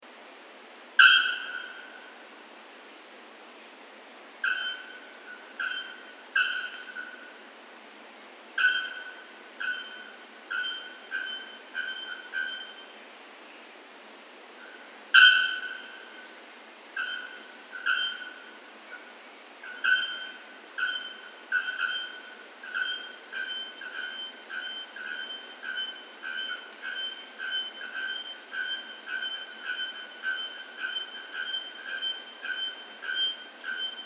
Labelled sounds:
Bare-throated Bellbird (Procnias nudicollis)
- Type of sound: song
- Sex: male
- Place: Reserva Biológica do Tinguá, Nova Iguaçu, RJ, Brazil
- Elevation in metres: 860
- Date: 2017-07-17 12:00
- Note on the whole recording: There was a flock ( 4 ~5 males) vocalizing in the canopy